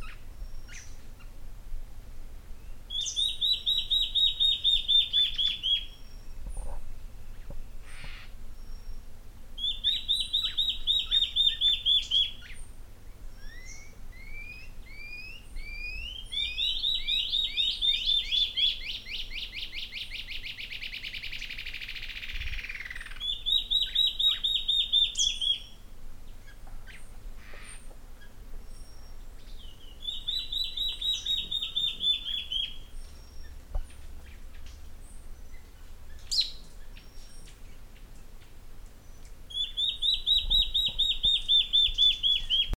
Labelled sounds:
Black-faced Antbird (Myrmoborus myotherinus)
- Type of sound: song